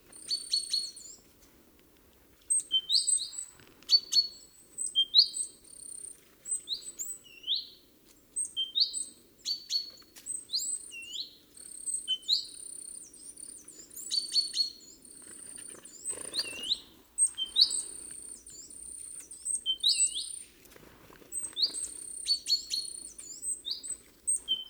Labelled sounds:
Great Tit (Parus major)
- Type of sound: lekking/play